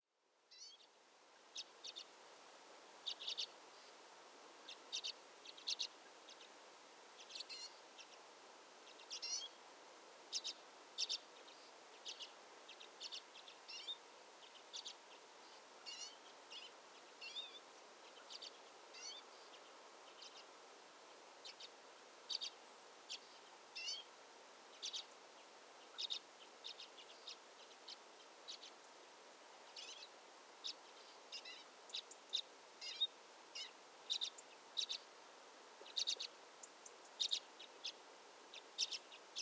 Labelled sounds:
Common Redpoll (Acanthis flammea)
- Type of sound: call, flight call
- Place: Landsort, Nynäshamn Municipality, Stockholms län, Sweden
- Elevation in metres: 10
- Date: 2023-11-11 07:30